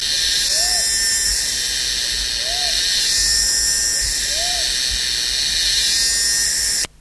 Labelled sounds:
Sultan's Cuckoo-Dove (Macropygia doreya)
- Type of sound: song
- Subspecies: sanghirensis
- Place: Sangihe I: Gng. Sahengbalira, Sahengaruman, Indonesia
- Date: 1999-12-09
- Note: Previously published on AVoCet as AV5253. Certainty: 100%. ID determined by: not specifically indicated; recordist normally sees birds recorded and indicates if any question; matches several AV cuts. GPS: Threatened Birds of Asia. Habitat: on the top, near the summit